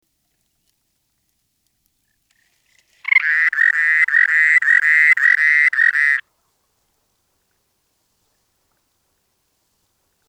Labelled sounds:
Rock Sandpiper (Calidris ptilocnemis)
- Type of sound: song
- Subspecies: ptilocnemis
- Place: Tolstoi Point, St. Paul Island, Alaska, United States
- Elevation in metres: 20
- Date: 2013-05-27 22:50